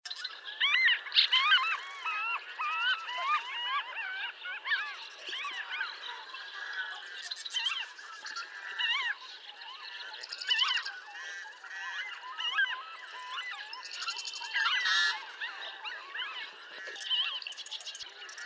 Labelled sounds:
Franklin's Gull (Leucophaeus pipixcan)
- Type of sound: call
- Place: Bear River Migratory Bird Refuge, Box Elder County, UT, United States
- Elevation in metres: 1300
- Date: 2018-06-15 05:51